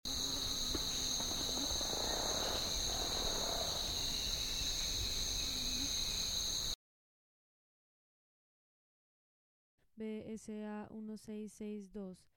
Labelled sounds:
Blue-throated Piping Guan (Pipile cumanensis)
- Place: PNN Chiribiquete, mesay Alto, Colombia
- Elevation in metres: 350
- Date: 2000-01-01